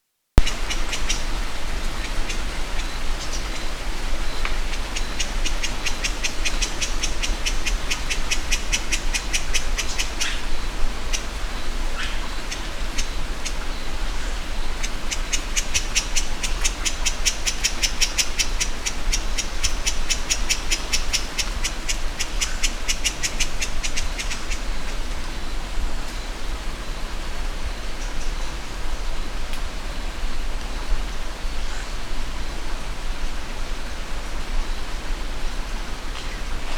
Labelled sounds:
Red-crowned Ant Tanager (Habia rubica)
- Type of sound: call
- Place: Macarani, Bahia, Brazil
- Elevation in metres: 320
- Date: 2016-09-25 11:30